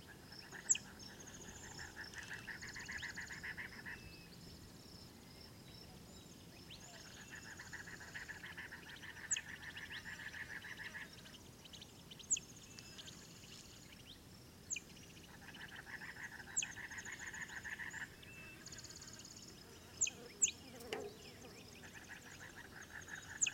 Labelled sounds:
Rufous-winged Sparrow (Peucaea carpalis)
- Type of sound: song